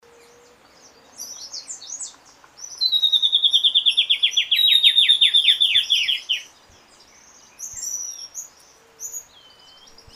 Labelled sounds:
White-bellied Antbird (Myrmeciza longipes)
- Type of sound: song
- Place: Finca Ecoturística San Javier, vereda Chucuni, Ibagué, Tolima, Colombia
- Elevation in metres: 700
- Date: 2021-07-16 09:30